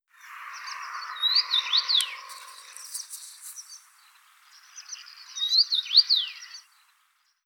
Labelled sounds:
Common Rosefinch (Carpodacus erythrinus)
- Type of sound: song
- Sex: male
- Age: juvenile
- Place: Artemis Wetland, East Attica, Greece
- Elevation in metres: 0
- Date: 2023-05-19 07:30
- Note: Some filtering executed post-rec. The bird, (a 1st summer male) was singing from a dense stand of low tamarisks (Tamarix sp.) for quite some time. Then, it flew high and disappeared